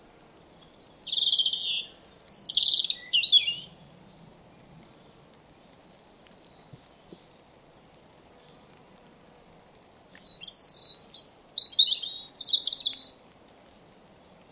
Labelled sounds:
European Robin (Erithacus rubecula)
- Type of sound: song
- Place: Quinçay, Vienne, Nouvelle-Aquitaine, France
- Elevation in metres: 140
- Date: 2018-04-02 13:00
- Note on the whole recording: Mixed forest ( here mainly oaks)